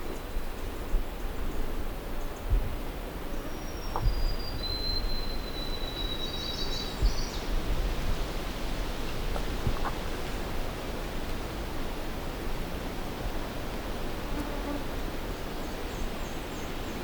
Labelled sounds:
White-throated Sparrow (Zonotrichia albicollis)
- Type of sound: song